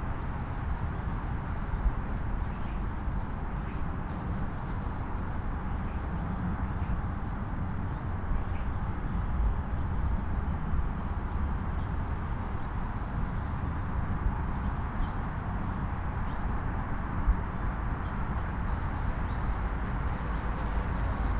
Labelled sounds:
Anaxipha exigua
- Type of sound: calling song